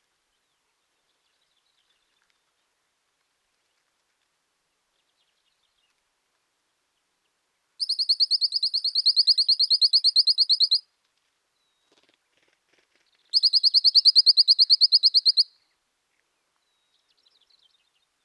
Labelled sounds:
Pleske's Ground Jay (Podoces pleskei)